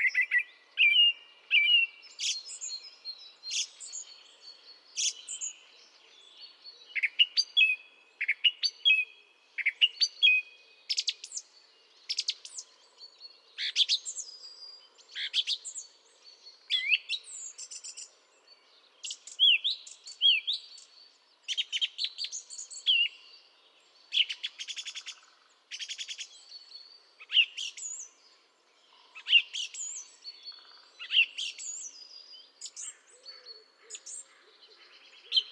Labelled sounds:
Song Thrush (Turdus philomelos)
- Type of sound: song